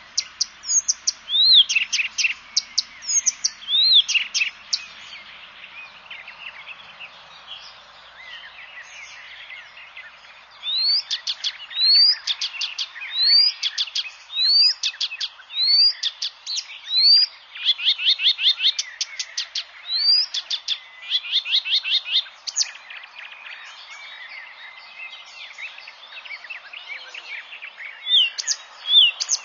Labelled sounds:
Blyth's Reed Warbler (Acrocephalus dumetorum)